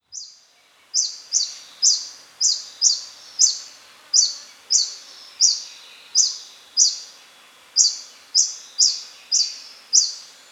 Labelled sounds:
Hume's Leaf Warbler (Phylloscopus humei)
- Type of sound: call
- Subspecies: mandellii
- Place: Wanautian Phayaphiphak, Khun Tan District, Chiang Rai, Thailand
- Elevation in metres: 1200
- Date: 2023-12-30 14:31